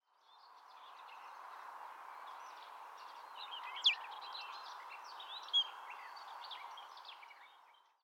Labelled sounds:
Western Osprey (Pandion haliaetus)
- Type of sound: call, flight call
- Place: Sandemar, Sweden
- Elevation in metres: 10
- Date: 2022-05-29 11:00